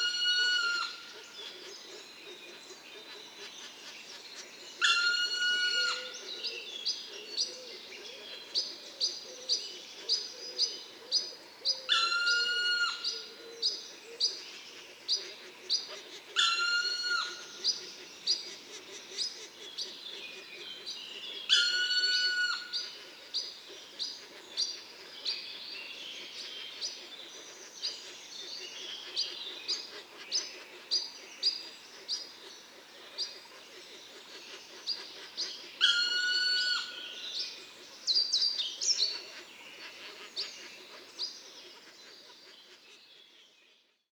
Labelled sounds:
Black Woodpecker (Dryocopus martius)